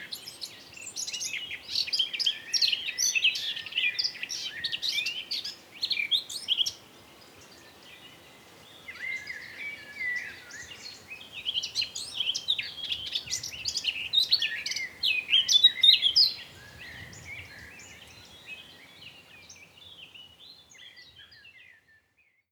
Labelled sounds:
Eurasian Blackcap (Sylvia atricapilla)
- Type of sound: song